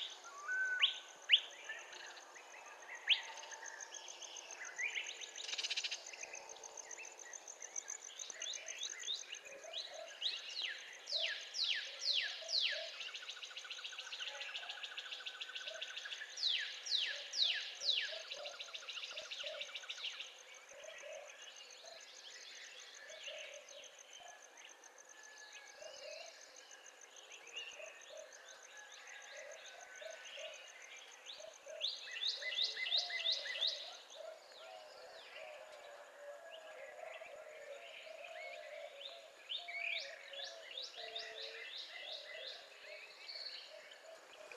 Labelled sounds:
Russet-crowned Motmot (Momotus mexicanus)
- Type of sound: call